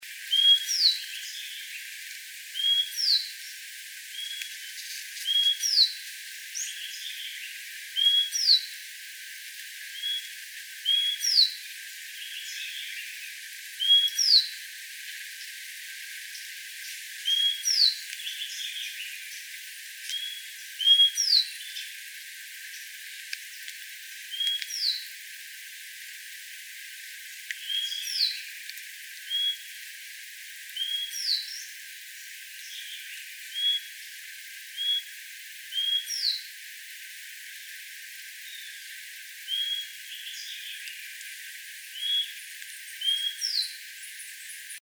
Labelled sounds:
Orange-bellied Euphonia (Euphonia xanthogaster)
- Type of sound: call
- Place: Finca San Jorge, Morelia/Caquetá, Colombia
- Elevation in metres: 240
- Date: 2021-04-29 11:00